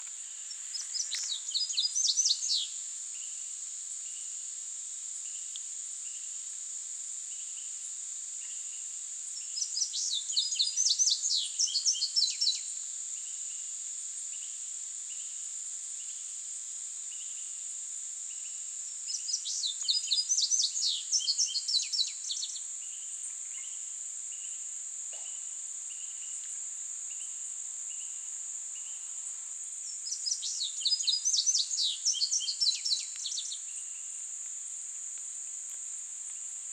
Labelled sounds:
Indigo Bunting (Passerina cyanea)
- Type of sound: song
- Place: Hobbs State Park, Benton County, Arkansas, United States
- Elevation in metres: 360
- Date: 2018-08-03 19:20